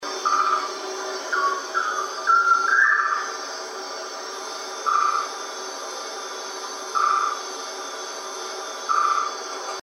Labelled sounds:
Choco Poorwill (Nyctiphrynus rosenbergi)
- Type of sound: call, song
- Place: Bahía Solano, Choco, Colombia
- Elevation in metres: 20
- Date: 2012-11-22 18:30
- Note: Frogs